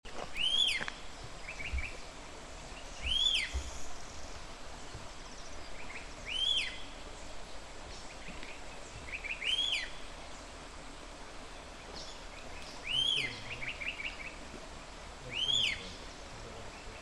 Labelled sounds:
Tristram's Starling (Onychognathus tristramii)
- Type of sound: call
- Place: Ayn Tobruq, Dhofar Governorate, Oman
- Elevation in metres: 110
- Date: 2015-09-23 06:30